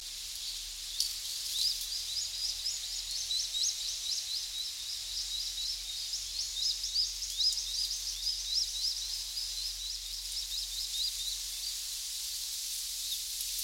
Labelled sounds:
Swallow-tailed Kite (Elanoides forficatus)
- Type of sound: song
- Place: Gaspar, Gaspar, Santa Catarina, Brazil
- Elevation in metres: 20
- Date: 2015-02-26 10:00